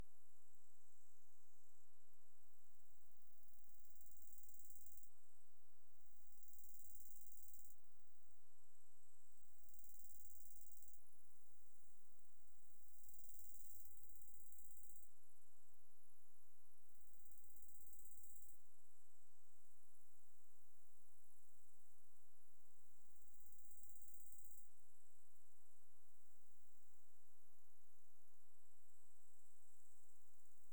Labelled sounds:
Chorthippus biguttulus
- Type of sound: calling song
- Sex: male
- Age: adult
- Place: Vaals, Vijlen, Netherlands
- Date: 2019-09-06 16:39